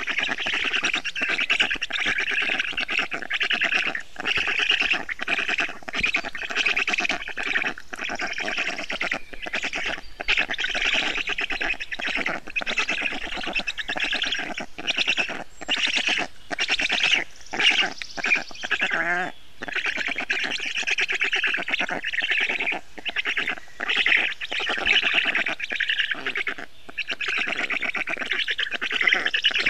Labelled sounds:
Black Stork (Ciconia nigra)